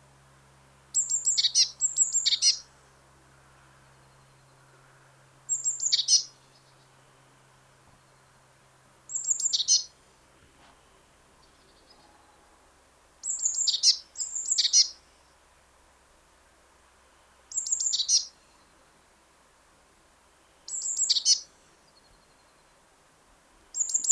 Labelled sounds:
Eurasian Blue Tit (Cyanistes caeruleus)
- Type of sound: song